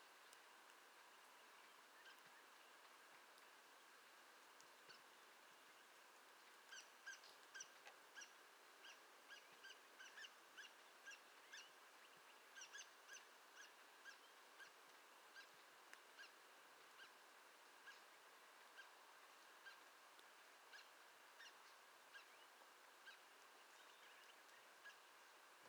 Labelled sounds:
Curve-billed Thrasher (Toxostoma curvirostre)